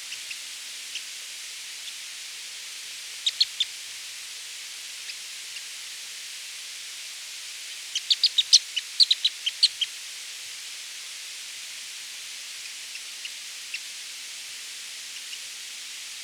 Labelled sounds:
River Tyrannulet (Serpophaga hypoleuca)